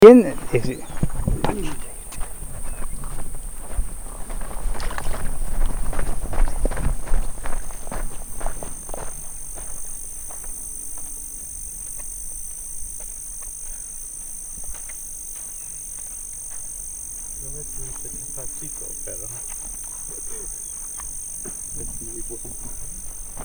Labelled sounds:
Ibera Seedeater (Sporophila digiacomoi)
- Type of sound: song
- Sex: male
- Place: Estancia La Clarita, Ruta 40 entre 41 y 42, Galarza, Corrientes, Argentina
- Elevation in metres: 80
- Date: 2011-11-29 12:00
- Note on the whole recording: Ind. 19c Sporophila digiacomoi sp. nov. (Lopez-Lanus 2015). BLL 336-009. Corte original total (especimen acustico para estudio)